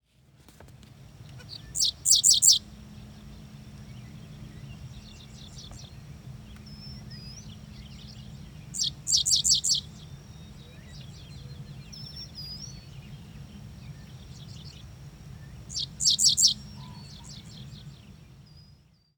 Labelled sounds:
Dickcissel (Spiza americana)
- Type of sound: song
- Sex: male
- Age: adult
- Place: Quivera NWR - Little Salt Marsh, Stafford Cty, Kansas, United States
- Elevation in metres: 550
- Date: 2022-06-19 7:01
- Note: Singing male 3